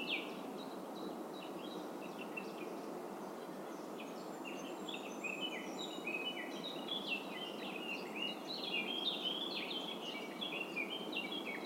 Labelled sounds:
Eurasian Blackcap (Sylvia atricapilla)
- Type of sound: song